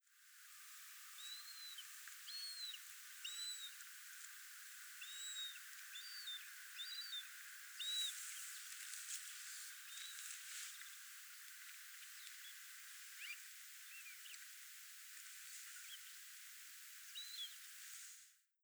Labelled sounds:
Western Marsh Harrier (Circus aeruginosus)
- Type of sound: call, flight call
- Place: Crescentino, Province of Vercelli, Piedmont, Italy
- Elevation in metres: 150
- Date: 2023-04-03 10:31